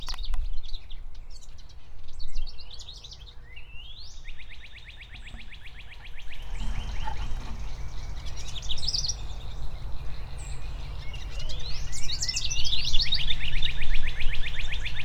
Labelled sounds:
House Wren (Troglodytes aedon)
- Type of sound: song
- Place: 1 (near Bossier City), Bossier Parish, Louisiana, United States
- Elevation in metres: 50
- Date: 2015-04-11 11:04
- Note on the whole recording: Bird foraging in dense vine-covered tangle at edge of rd- 0.14 mi south of marker